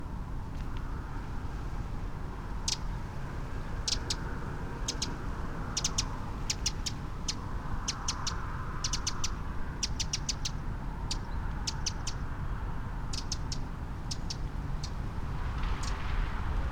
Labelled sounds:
Eurasian Wren (Troglodytes troglodytes)
- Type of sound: call
- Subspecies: troglodytes
- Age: adult
- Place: Ryedale District, (near Helperthorpe), North Yorkshire, England, United Kingdom
- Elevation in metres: 80
- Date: 2021-01-30 08:11
- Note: Wren call ... upward pointing xlr SASS to Zoom H5 ... not edited ... background noise ... windy with snow showers